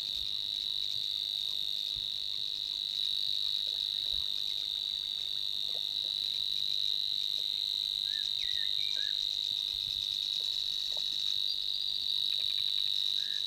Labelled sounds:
Savi's Warbler (Locustella luscinioides)
- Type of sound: song